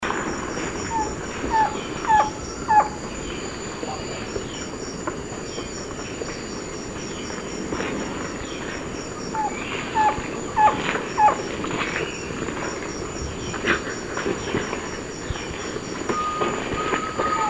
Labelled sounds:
White-lored Antpitta (Hylopezus fulviventris)
- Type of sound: song
- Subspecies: fulviventris
- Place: Napo: 1 km S Puerto Napo, Ecuador
- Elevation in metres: 440
- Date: 1990-11-10